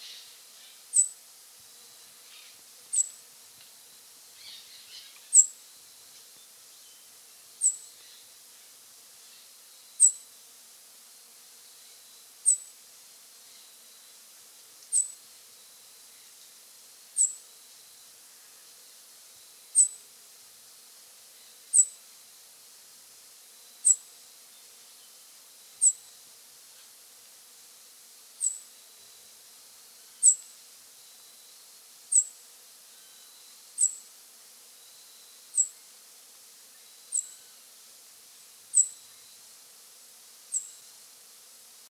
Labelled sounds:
Blue Dacnis (Dacnis cayana)
- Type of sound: call